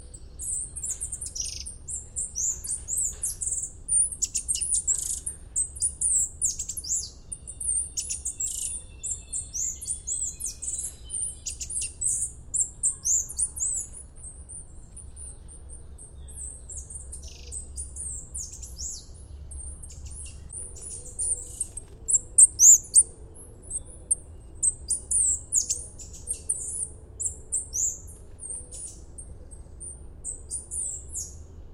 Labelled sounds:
Green-striped Brushfinch (Arremon virenticeps)
- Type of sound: song
- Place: Mex DF entrance Desierto de los Leones, Mexico
- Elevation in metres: 2900
- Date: 2016-06-25 09:00